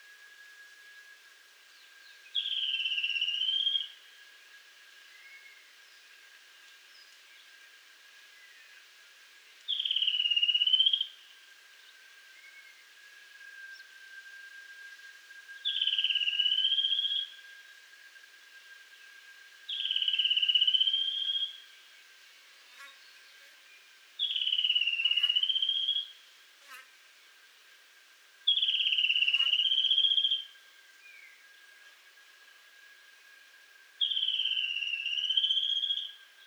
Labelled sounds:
Trilling Gnatwren (Ramphocaenus melanurus)
- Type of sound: song